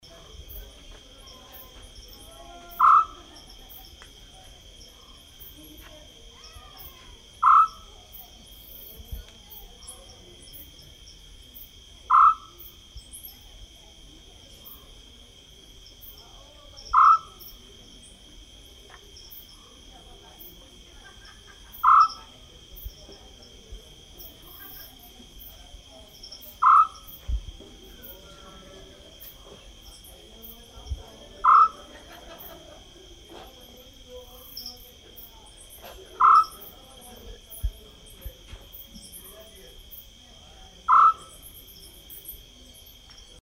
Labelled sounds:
African Scops Owl (Otus senegalensis)
- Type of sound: song
- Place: Kinjila, Angola
- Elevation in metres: 1100
- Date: 2019-09-27 20:00